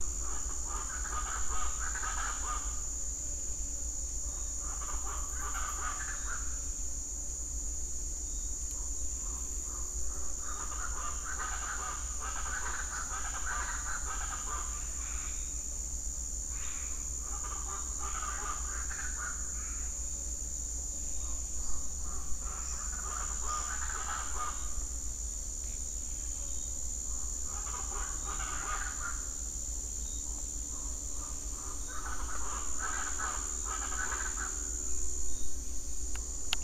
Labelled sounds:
Speckled Chachalaca (Ortalis guttata)
- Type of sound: song
- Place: Chiroisla, Orellana, Ecuador
- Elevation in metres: 220
- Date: 2014-08-06 08:00